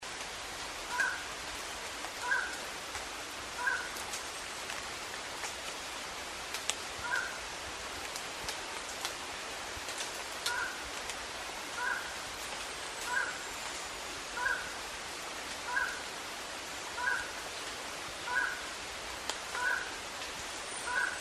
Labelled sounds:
Highland Tinamou (Nothocercus bonapartei)
- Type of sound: song
- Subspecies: plumbeiceps
- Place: Sector El Zarza, Cordillera del Cóndor (Zamora Chinchipe), Ecuador
- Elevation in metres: 1500
- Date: 2012-11-01 10:00
- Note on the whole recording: Paper REO